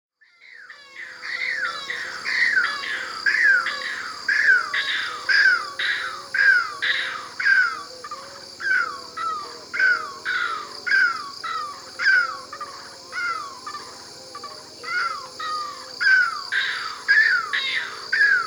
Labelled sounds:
Pale-vented Bush-hen (Amaurornis moluccana)
- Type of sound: call
- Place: Lolobata National Park, Binagara Halmahera, Indonesia
- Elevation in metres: 190
- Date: 2015-01-04 18:35